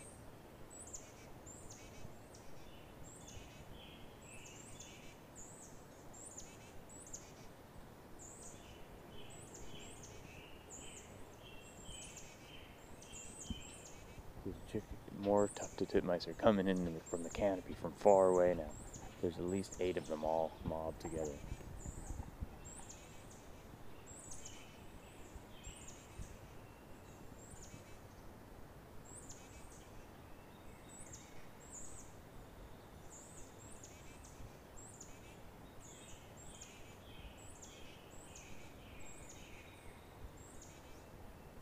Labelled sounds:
Tufted Titmouse (Baeolophus bicolor)
- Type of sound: call